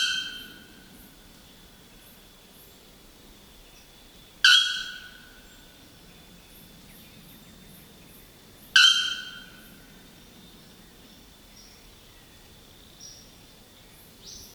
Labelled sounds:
Bare-throated Bellbird (Procnias nudicollis)
- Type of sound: song